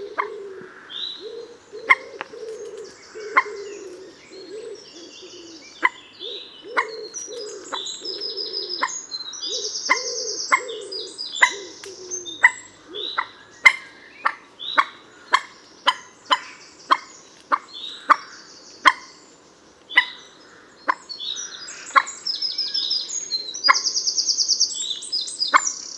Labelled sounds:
Common Moorhen (Gallinula chloropus)
- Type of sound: call